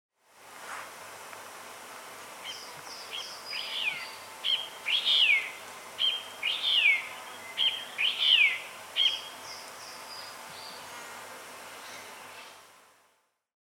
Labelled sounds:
Varied Triller (Lalage leucomela)
- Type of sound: song
- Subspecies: polygrammica
- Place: Agogo Range, Southern Highlands Province, Papua New Guinea
- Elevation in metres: 1415
- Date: 2022-09-17 09:50